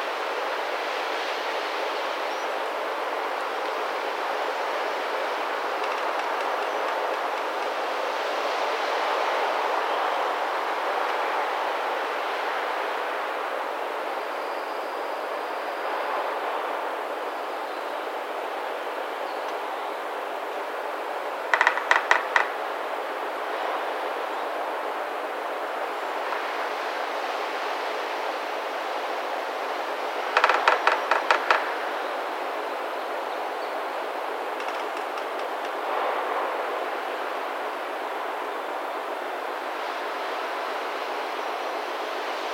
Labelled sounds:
Red-breasted Sapsucker (Sphyrapicus ruber)
- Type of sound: drumming